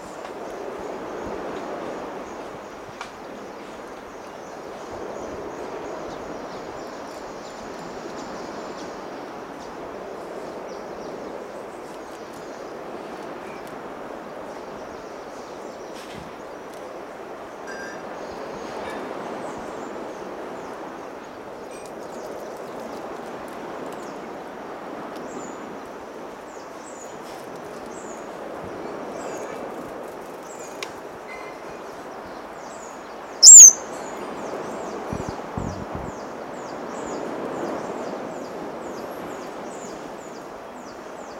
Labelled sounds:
Newton's Sunbird (Anabathmis newtonii)
- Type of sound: call